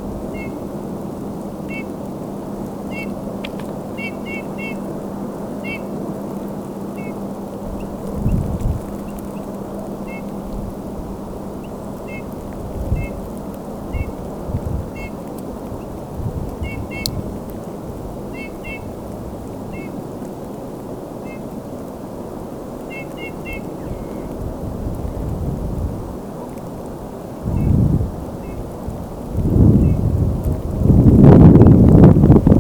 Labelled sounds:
Eurasian Bullfinch (Pyrrhula pyrrhula)